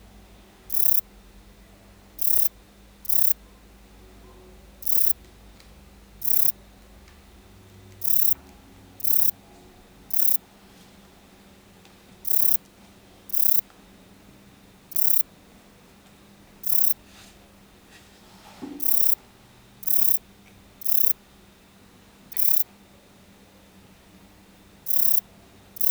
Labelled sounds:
Pterolepis pedata
- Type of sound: calling song